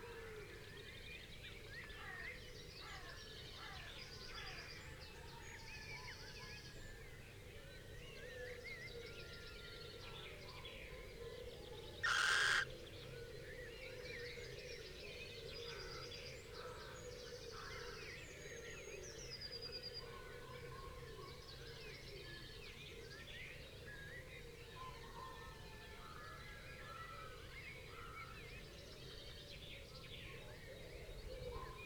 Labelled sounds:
Little Owl (Athene noctua)
- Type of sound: call